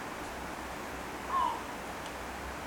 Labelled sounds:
Eurasian Bittern (Botaurus stellaris)
- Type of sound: nocturnal flight call
- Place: Dunkerque, Nord, Hauts-de-France, France
- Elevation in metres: 10
- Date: 2021-10-15 20:14